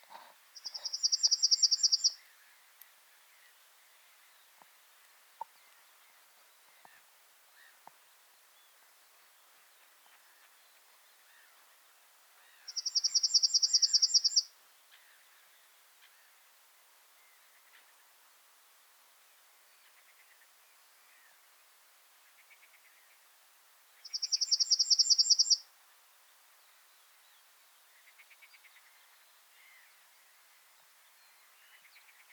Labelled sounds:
Yellowhammer (Emberiza citrinella)
- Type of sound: song
- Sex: male
- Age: adult
- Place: Gmina Nawojowa (near Złotne), nowosądecki, Małopolskie, Poland
- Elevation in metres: 600
- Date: 2021-05-29 07:30